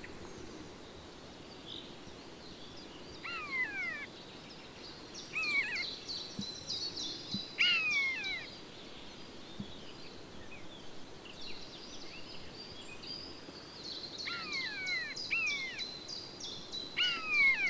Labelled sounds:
Common Buzzard (Buteo buteo)